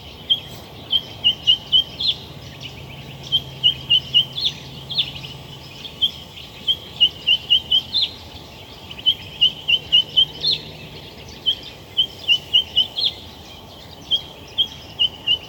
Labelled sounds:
White-throated Honeyeater (Melithreptus albogularis)
- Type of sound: dawn song
- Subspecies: albogularis
- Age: adult
- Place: Charles Darwin University, Darwin Municipality, Northern Territory, Australia
- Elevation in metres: 10
- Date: 2021-06-28 06:39